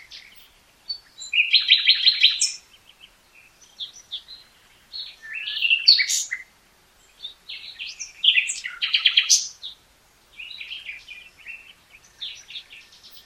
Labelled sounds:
Common Nightingale (Luscinia megarhynchos)
- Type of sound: song